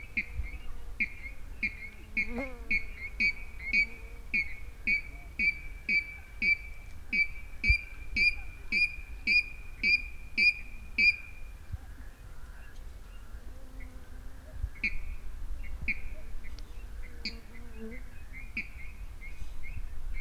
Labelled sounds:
Brown-cheeked Rail (Rallus indicus)
- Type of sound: song